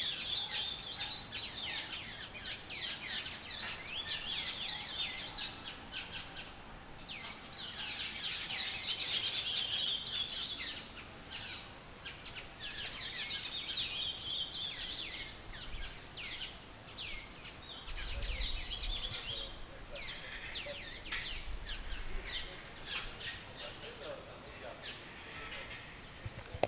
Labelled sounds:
Blue-grey Tanager (Thraupis episcopus)
- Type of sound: song